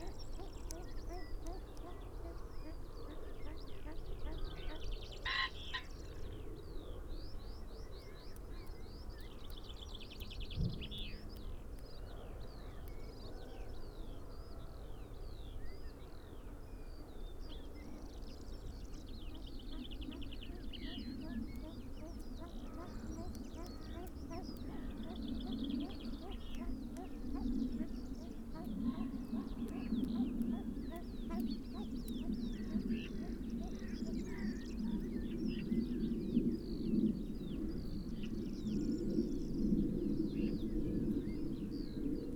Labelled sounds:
Common Pheasant (Phasianus colchicus)
- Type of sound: call
- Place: Ryedale District (near Helperthorpe), North Yorkshire, England, United Kingdom
- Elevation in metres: 80
- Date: 2018-04-06 05:32